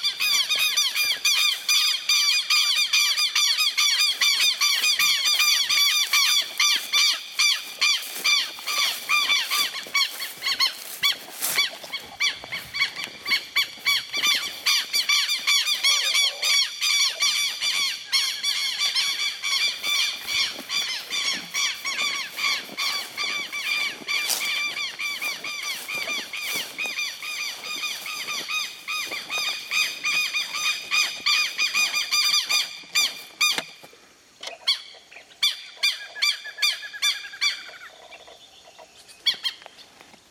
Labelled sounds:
Southern Lapwing (Vanellus chilensis)
- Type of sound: song